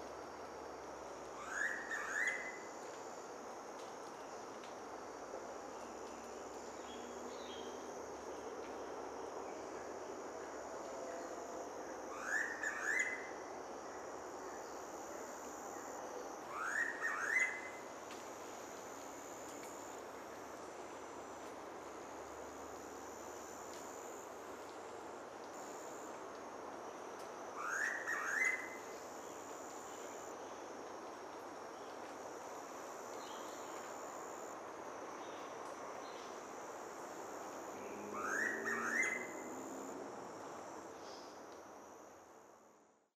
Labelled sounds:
Noisy Pitta (Pitta versicolor)
- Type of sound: call